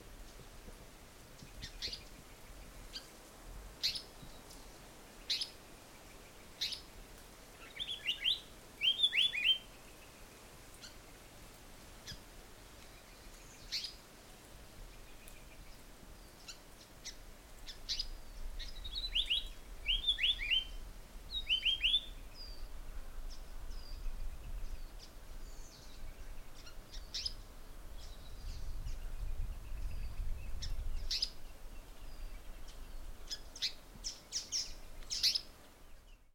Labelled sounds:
African Paradise Flycatcher (Terpsiphone viridis)